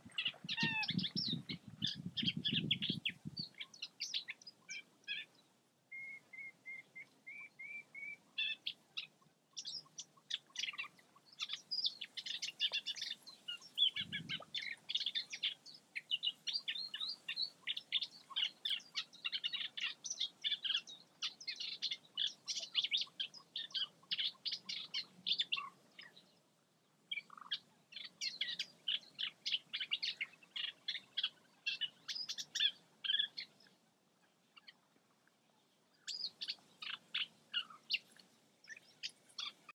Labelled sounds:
Moustached Warbler (Acrocephalus melanopogon)
- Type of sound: song